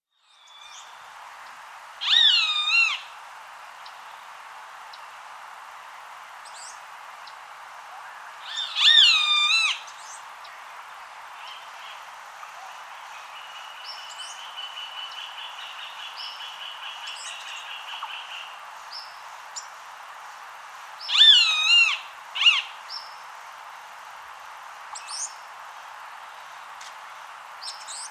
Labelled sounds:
Roadside Hawk (Rupornis magnirostris)
- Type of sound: call
- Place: Villa Rica Coffee plantations, Pasco, Peru
- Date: 2008-08-02 09:00
- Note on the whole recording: ID certainty 100%. (Archiv. tape 536 side A track 2 seq. A)